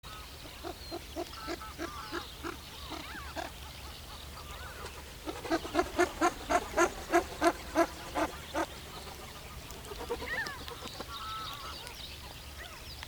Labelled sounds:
Red-crested Pochard (Netta rufina)
- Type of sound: flight call
- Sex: female
- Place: Priyutnoye, Priyutnenskiy rayon, Respublika Kalmykiya, Russian Federation
- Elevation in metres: 20
- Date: 2017-04-14 07:30